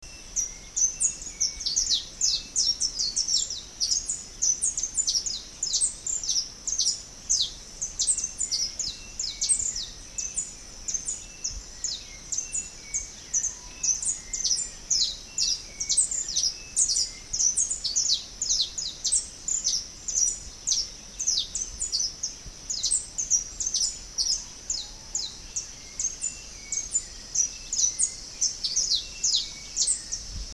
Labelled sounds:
Saffron Finch (Sicalis flaveola)
- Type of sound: song
- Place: RPPN Prima Luna, Nova Trento, Santa Catarina, Brazil
- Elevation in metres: 380
- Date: 2010-01-20 06:00